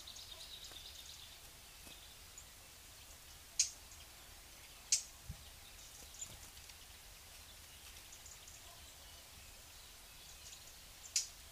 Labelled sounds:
Eurasian Blackcap (Sylvia atricapilla)
- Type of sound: call